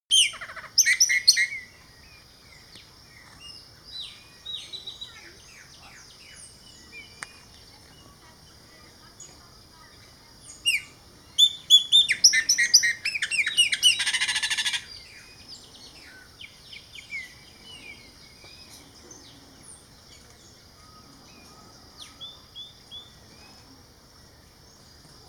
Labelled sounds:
Chopi Blackbird (Gnorimopsar chopi)
- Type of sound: song
- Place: Pousada Do Parque, Brazil
- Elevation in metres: 700
- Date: 2016-09-01 07:10